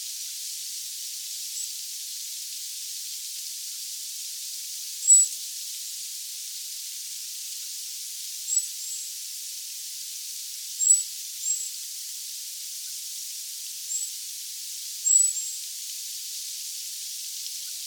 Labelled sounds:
Common Blackbird (Turdus merula)
- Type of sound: call